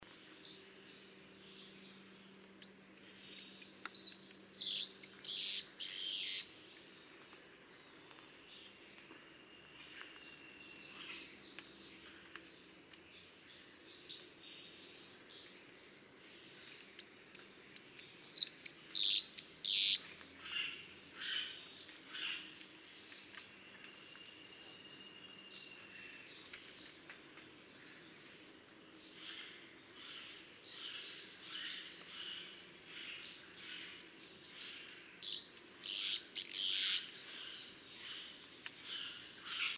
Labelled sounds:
Scaled Antbird (Drymophila squamata)
- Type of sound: song
- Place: Ubatuba, SP. Folha Seca, Brazil
- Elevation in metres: 10
- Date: 2006-11-18 06:22